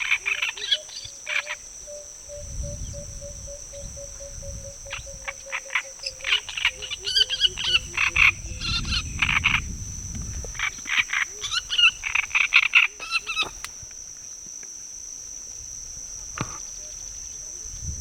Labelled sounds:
Great Reed Warbler (Acrocephalus arundinaceus)
- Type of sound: song